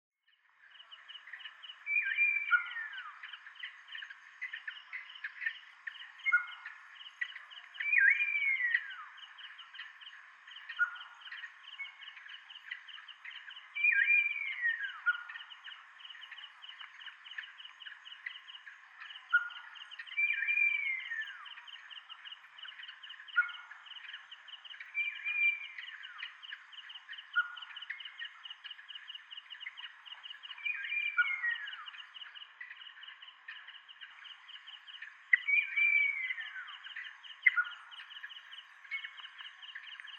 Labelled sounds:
Great Eared Nightjar (Lyncornis macrotis)